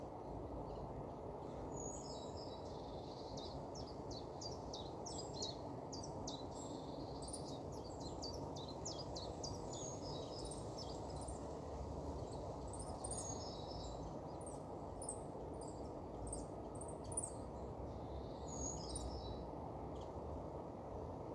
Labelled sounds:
Common Chiffchaff (Phylloscopus collybita)
- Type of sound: aberrant, call, song
- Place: Stiens, Leeuwarden, Friesland, Netherlands
- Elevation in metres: 0
- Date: 2021-09-28 09:38
- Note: chiffchaff singing in first 10 seconds, but at s7, and from 10s and onwards making a weird call that sounds a bit like a tiny bell ringing. bird seen, it was the chiffchaff that made both the sounds